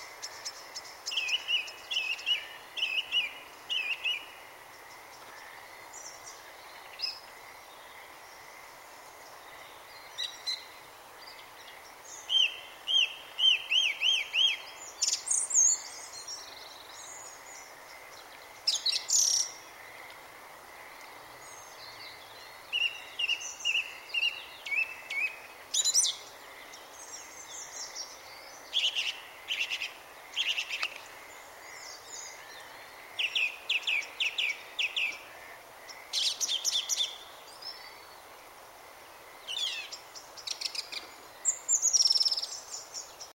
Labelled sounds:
Song Thrush (Turdus philomelos)
- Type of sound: song